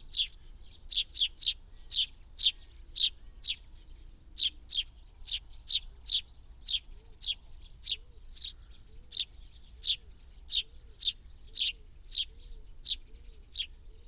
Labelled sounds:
Eurasian Tree Sparrow (Passer montanus)
- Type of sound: call